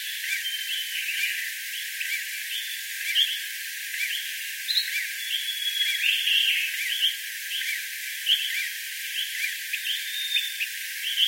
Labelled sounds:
Short-billed Minivet (Pericrocotus brevirostris)
- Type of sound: call